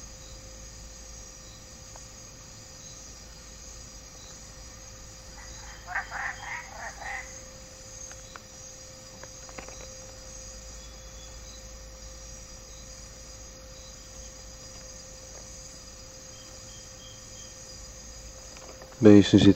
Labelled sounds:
Boana raniceps